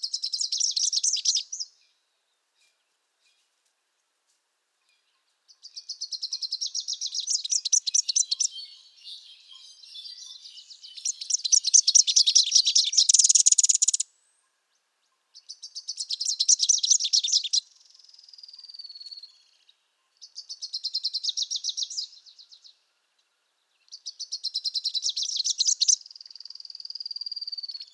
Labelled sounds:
Rufous-capped Warbler (Basileuterus rufifrons)